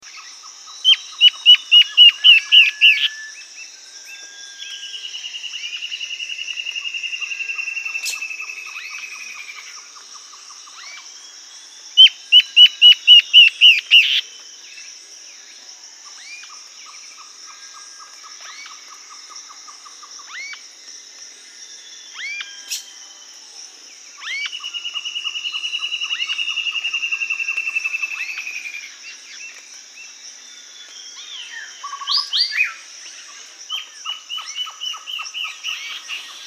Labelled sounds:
Yellow-breasted Warbling Antbird (Hypocnemis subflava)
- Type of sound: song
- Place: Oceania, Madre de Dios, Peru
- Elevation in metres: 250
- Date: 2009-10-31 08:20